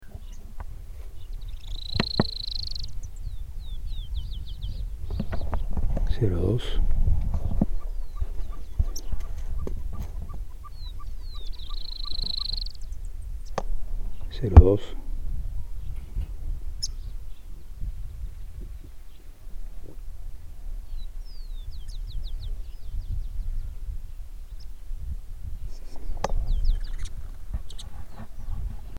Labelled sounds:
Buff-winged Cinclodes (Cinclodes fuscus)
- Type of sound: call
- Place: Reserva 25 de Mayo (El Calafate), Santa Cruz, Argentina
- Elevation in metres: 800
- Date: 2016-12-10 00:00
- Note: López-Lanús (2019) Buff-winged Cinclodes. BLL491/012 (TDA)